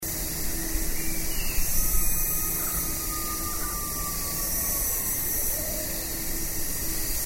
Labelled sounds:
Philippine Megapode (Megapodius cumingii)
- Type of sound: song
- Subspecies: cumingii
- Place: Sulawesi: Tangkoko lowlands, Indonesia
- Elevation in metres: 5
- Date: 2011-08-26 05:50